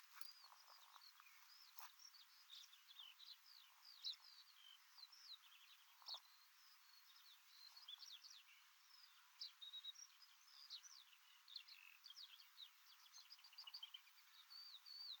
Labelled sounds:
Richard's Pipit (Anthus richardi)
- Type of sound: call
- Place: Labruguière, Tarn, Occitanie, France
- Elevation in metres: 220
- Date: 2018-03-25 09:45